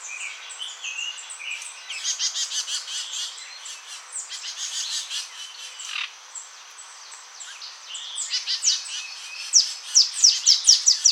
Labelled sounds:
Black-crested Titmouse (Baeolophus atricristatus)